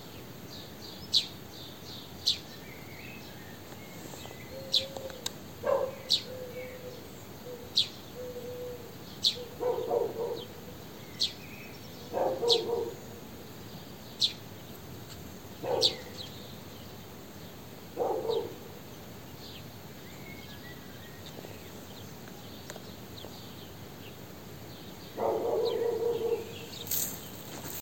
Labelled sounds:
House Sparrow (Passer domesticus)
- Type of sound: call